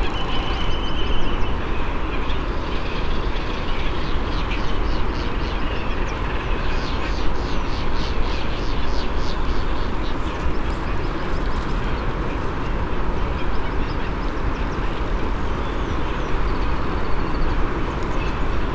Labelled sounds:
Great Frigatebird (Fregata minor)